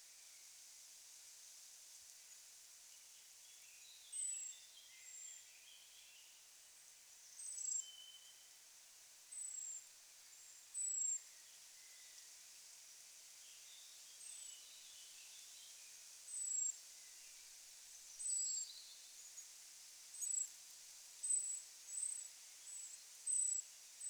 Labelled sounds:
Eurasian Treecreeper (Certhia familiaris)
- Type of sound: call
- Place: Northaw, Herts, United Kingdom
- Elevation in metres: 120
- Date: 2023-05-29 07:23